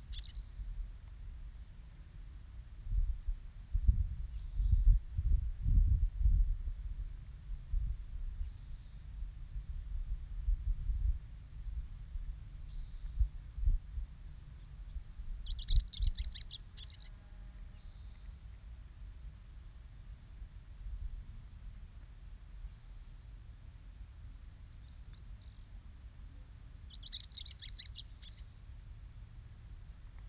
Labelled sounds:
Rufous-crowned Sparrow (Aimophila ruficeps)
- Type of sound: song